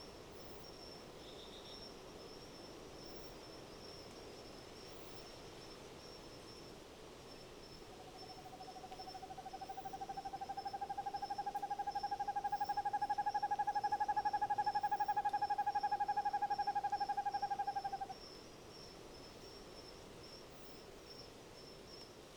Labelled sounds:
Black-capped Screech Owl (Megascops atricapilla)
- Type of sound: song